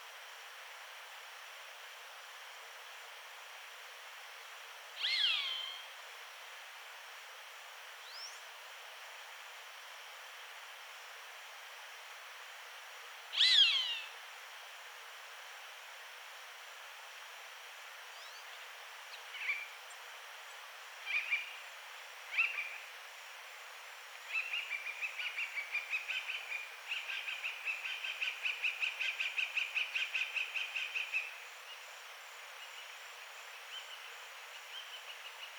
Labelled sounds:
Roadside Hawk (Rupornis magnirostris)
- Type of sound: song